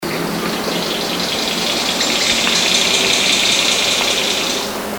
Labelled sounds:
King of Saxony Bird-of-paradise (Pteridophora alberti)
- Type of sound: song
- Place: Max's Trail, near Kumul Lodge, Enga Province, Papua New Guinea
- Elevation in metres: 2700
- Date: 2008-09-16